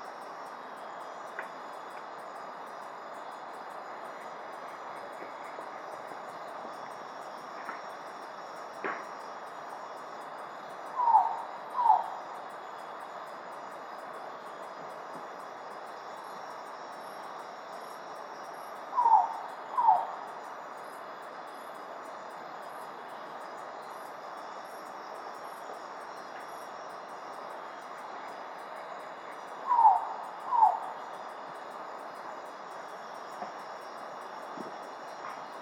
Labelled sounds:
Papuan Boobook (Ninox theomacha)
- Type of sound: song